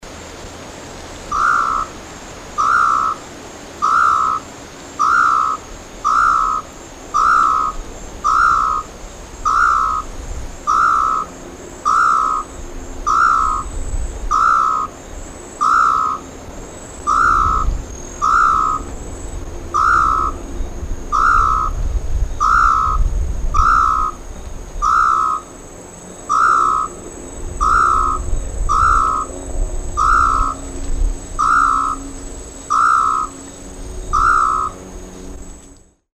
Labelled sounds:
Cuban Nightjar (Antrostomus cubanensis)
- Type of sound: song
- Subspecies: insulaepinorum
- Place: Cayo Coco, Ciego de Avila, Cuba
- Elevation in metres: 2
- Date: 2002-01-23
- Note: Near the airfield